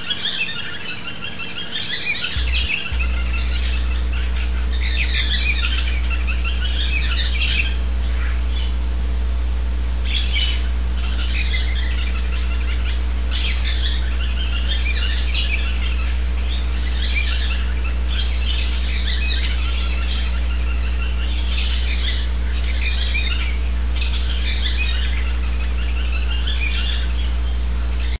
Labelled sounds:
Yellow-chevroned Parakeet (Brotogeris chiriri)